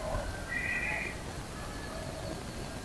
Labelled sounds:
Eastern Barn Owl (Tyto javanica)
- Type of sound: call
- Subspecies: delicatula
- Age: adult
- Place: Iwél, Vanuatu
- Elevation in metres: 340
- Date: 2020-10-05 02:40